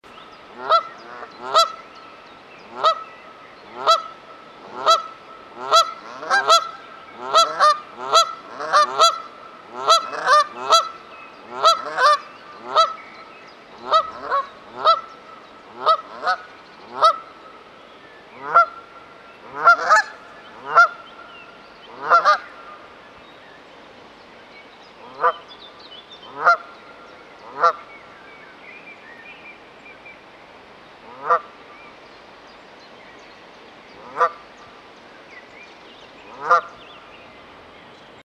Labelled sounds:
Canada Goose (Branta canadensis)
- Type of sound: call
- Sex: female, male
- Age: adult
- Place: Rheinisch-Bergischer Kreis, Diepentalsperre, Germany
- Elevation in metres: 110
- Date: 2022-05-04 20:29
- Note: Two couples calling